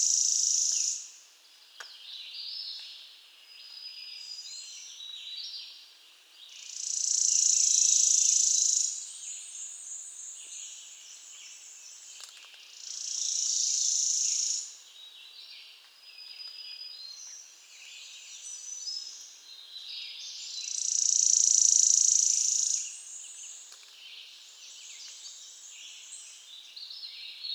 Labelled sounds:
Worm-eating Warbler (Helmitheros vermivorum)
- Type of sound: song